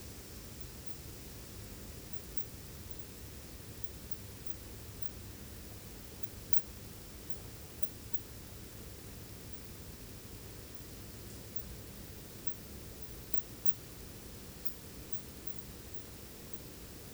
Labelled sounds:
Leisler's Noctule (Nyctalus leisleri)
- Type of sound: social call
- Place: De Kathedraal van het Munnichsbos (near Sint Odiliënberg), Roerdalen, Limburg, Netherlands
- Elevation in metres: 50
- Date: 2023-07-03 03:46
- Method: emerging from roost
- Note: Social calls of bats flying around the roost